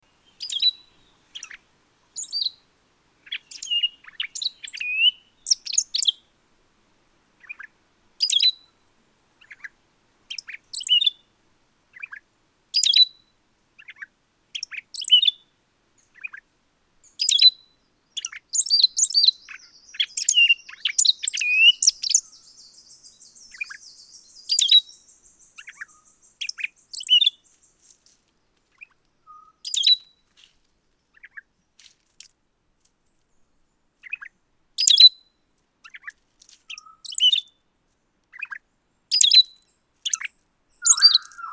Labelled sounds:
Large-footed Finch (Pezopetes capitalis)
- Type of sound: song
- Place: Parque Nacional Tapanti, La Esperanza entrance, Cartago, Costa Rica
- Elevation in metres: 2600
- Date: 2011-02-09 06:20